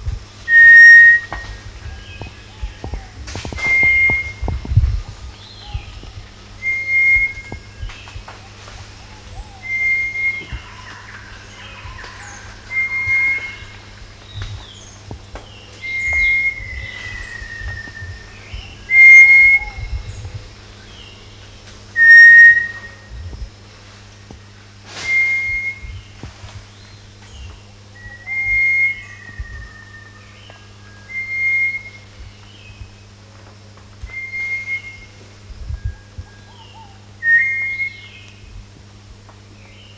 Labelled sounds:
Bartlett's Tinamou (Crypturellus bartletti)
- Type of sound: call
- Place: Cocha Cashu Biological Station, Manu National Park, Peru
- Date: 2001-09-18
- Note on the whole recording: Long series of calls. Habitat: Evergreen lowland forest, Flood plain forest. Ref: CC8A471